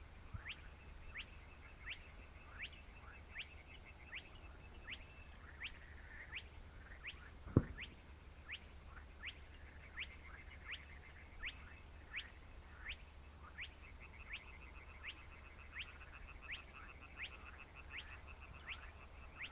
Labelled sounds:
Spotted Crake (Porzana porzana)
- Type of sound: song